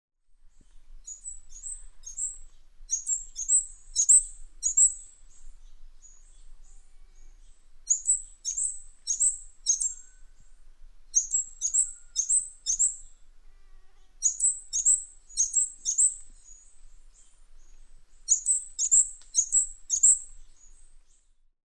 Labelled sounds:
White-bellied Emerald (Chlorestes candida)
- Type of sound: song
- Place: PN Yaxhá, Petén, Guatemala
- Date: 2024-02-20 16:00